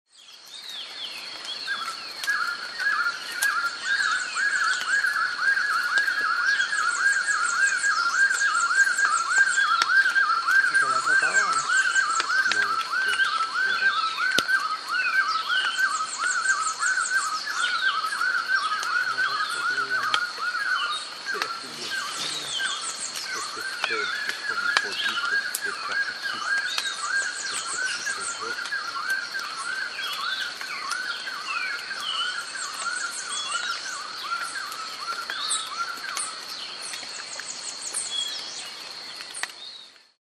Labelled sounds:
Rufous-breasted Wood Quail (Odontophorus speciosus)
- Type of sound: song
- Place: Palanda, Zamora Chinchipe, Ecuador
- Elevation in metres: 1300
- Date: 2016-02-23 08:30